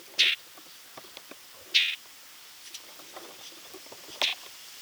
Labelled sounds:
Common Whitethroat (Curruca communis)
- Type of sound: alarm call, call
- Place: Tähtvere Parish, Tartu maakond, Estonia
- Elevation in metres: 30
- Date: 2020-07-05 05:00